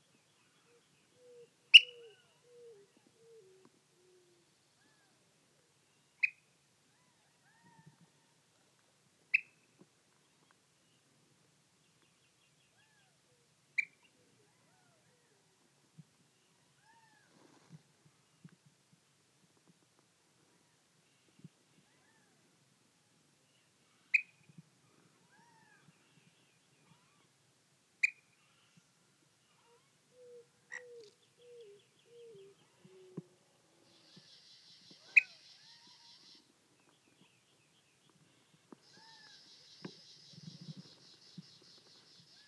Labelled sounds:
Greater Roadrunner (Geococcyx californianus)
- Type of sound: song